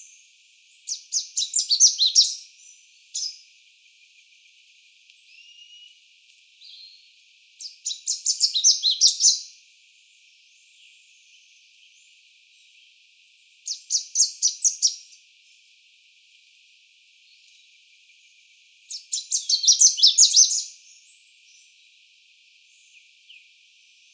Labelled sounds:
Chestnut-capped Warbler (Basileuterus delattrii)
- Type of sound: song